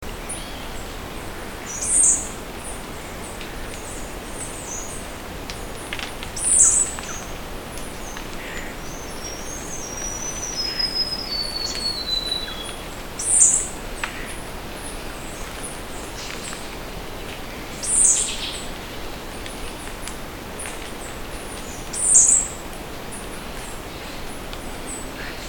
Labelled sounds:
Uniform Finch (Haplospiza unicolor)
- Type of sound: song
- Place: Estrada da Graciosa, Paraná state, Brazil
- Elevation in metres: 980
- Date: 2010-07-23 09:40